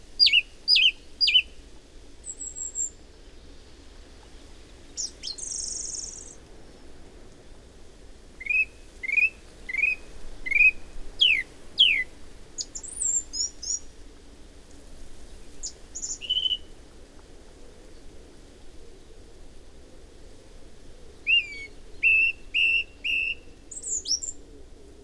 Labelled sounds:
Song Thrush (Turdus philomelos)
- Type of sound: song
- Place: Ryedale District (near Helperthorpe), North Yorkshire, England, United Kingdom
- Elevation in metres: 80
- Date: 2017-06-26 07:12